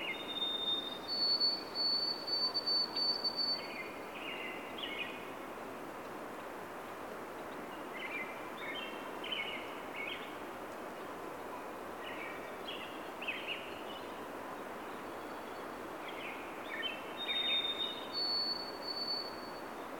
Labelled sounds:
White-throated Sparrow (Zonotrichia albicollis)
- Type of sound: song